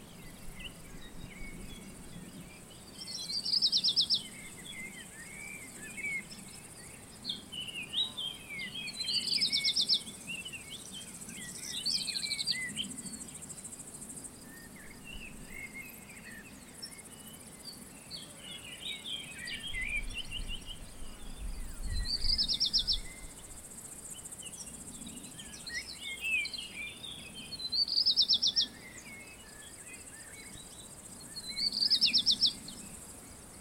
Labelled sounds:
Black Redstart (Phoenicurus ochruros)
- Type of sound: song
- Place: Sjenica (near Družiniće), Zlatiborski okrug, Serbia
- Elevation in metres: 1000
- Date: 2019-07-02 08:00